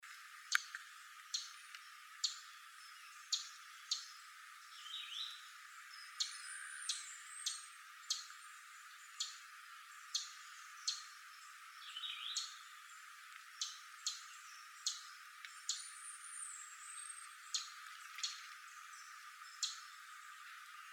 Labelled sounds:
Canada Warbler (Cardellina canadensis)
- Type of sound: call
- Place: Pava Negra Nature Reserve - Florencia, Caquetá., Colombia
- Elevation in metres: 1400
- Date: 2021-10-25 11:00